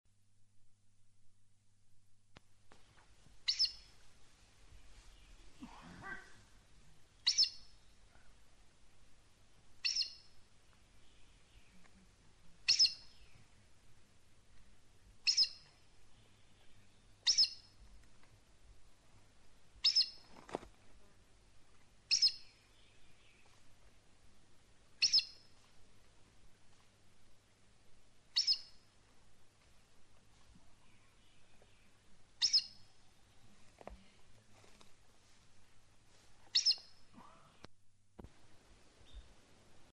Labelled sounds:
Pale-mandibled Aracari (Pteroglossus erythropygius)
- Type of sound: call
- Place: Pozo del Pato, (above Quebrada Faical) Tumbes National Reserve, Peru
- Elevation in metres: 750
- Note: erythropygius sometimes treated as full species: Pale-mandibled Aracari